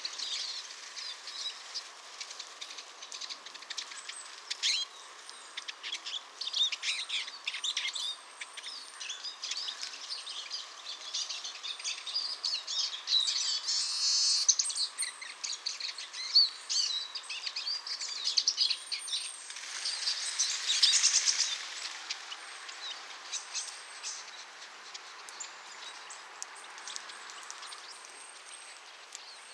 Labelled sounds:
Eurasian Siskin (Spinus spinus)
- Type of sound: call, flight call, song
- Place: Dampierre-en-Yvelines, Yvelines, Île-de-France, France
- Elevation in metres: 100
- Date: 2020-01-25 09:00